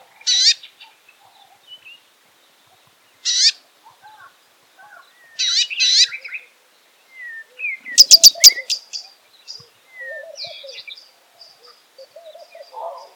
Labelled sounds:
White-bellied Sunbird (Cinnyris talatala)
- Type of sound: song
- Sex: male
- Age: adult
- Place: JB Marks Local Municipality (near Buffelsvallei), Southern DC, North West, South Africa
- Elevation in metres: 1500
- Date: 2021-06-13 06:30
- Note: Calling from tree. Then flying away as I recorded